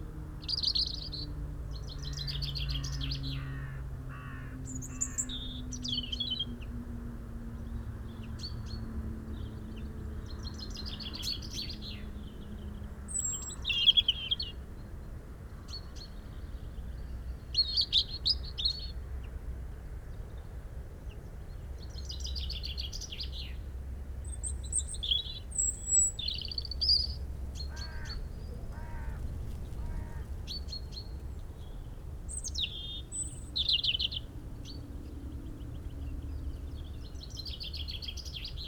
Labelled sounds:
European Robin (Erithacus rubecula)